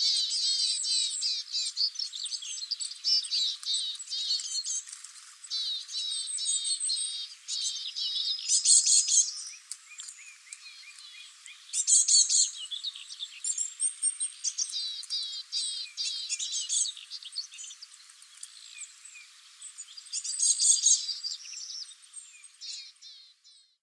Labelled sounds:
Willow Tit (Poecile montanus)